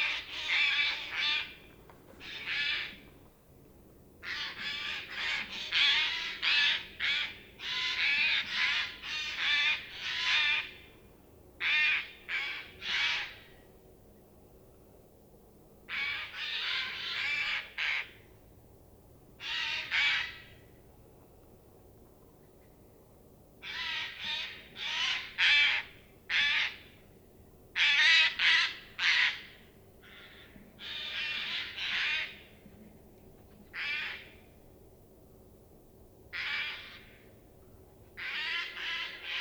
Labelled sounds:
Eurasian Jay (Garrulus glandarius)
- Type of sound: call